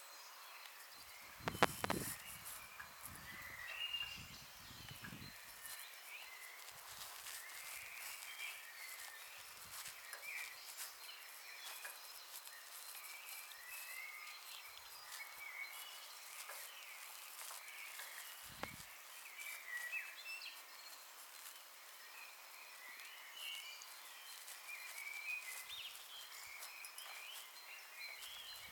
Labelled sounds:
Common Blackbird (Turdus merula)
- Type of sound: song